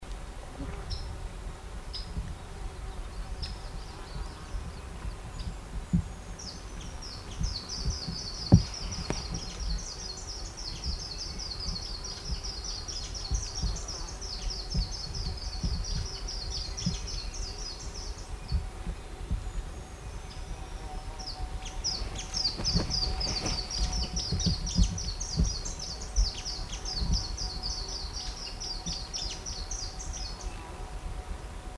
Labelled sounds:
Chestnut-bellied Flowerpiercer (Diglossa gloriosissima)
- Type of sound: song
- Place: Parque Natural Tatama, Colombia
- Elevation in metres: 2400
- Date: 2013-03-26 06:30